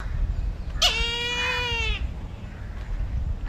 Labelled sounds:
Brahminy Kite (Haliastur indus)
- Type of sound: call, song
- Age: adult
- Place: Vandalur, Kanchipuram, Tamil Nadu, India
- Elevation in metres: 40
- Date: 2021-06-30 17:00
- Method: field recording, in the hand
- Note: A bird calling from the raptor enclosure of the zoo